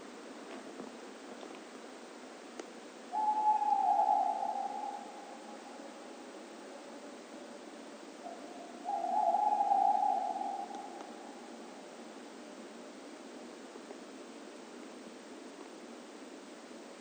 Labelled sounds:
Tawny Owl (Strix aluco)
- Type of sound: call